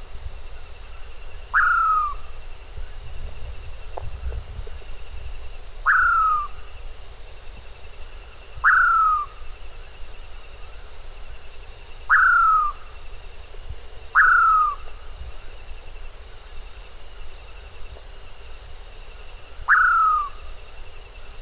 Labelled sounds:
Ocellated Poorwill (Nyctiphrynus ocellatus)
- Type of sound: song